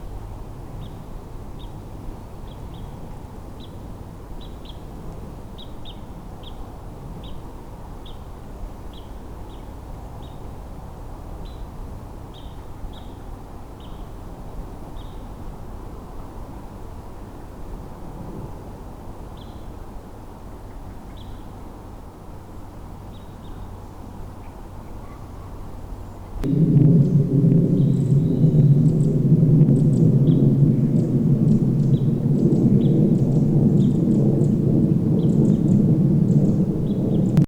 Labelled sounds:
Parrot Crossbill (Loxia pytyopsittacus)